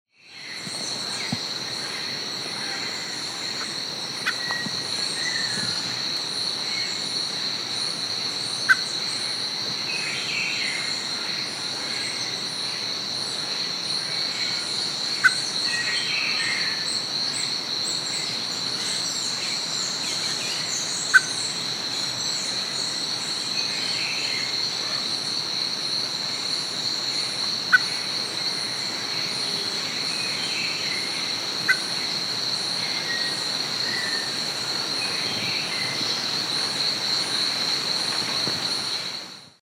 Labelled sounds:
White-necked Thrush (Turdus albicollis)
- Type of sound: call
- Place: Asa Wright Nature Centre, Trinidad & Tobago
- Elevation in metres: 280
- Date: 2019-02-21 07:00
- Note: Natural calls from a bird as it foraged on pavement of entrance drive to lodge amid second growth woodland